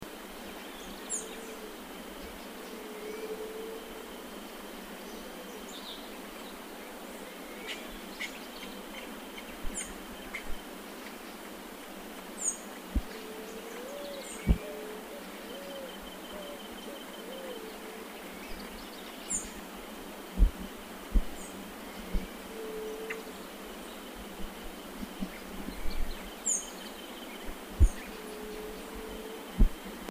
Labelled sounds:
Rufous-bellied Thrush (Turdus rufiventris)
- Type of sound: call
- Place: Sarapuí, São Paulo, Brazil
- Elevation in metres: 700
- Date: 2011-07-06 09:00